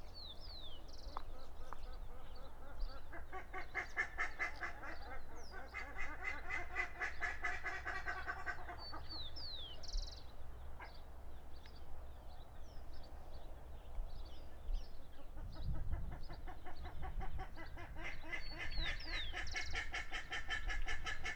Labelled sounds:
Black-faced Ibis (Theristicus melanopis)
- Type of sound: call, song
- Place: Cochamo, Llanquihue, Los Lagos, Chile
- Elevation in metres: 30
- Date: 2017-11-25 09:30